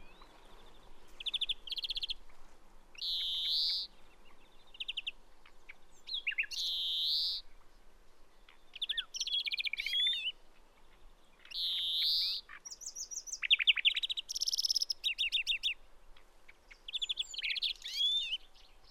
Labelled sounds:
European Greenfinch (Chloris chloris)